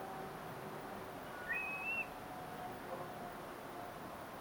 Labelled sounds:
Grey Plover (Pluvialis squatarola)
- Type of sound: NFC, Nocturnal Flight Call, flight call
- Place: Rochefort, Charente-Maritime, Nouvelle-Aquitaine, France
- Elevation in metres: 0
- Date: 2019-05-02 23:30
- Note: NFC, Nocturnal migration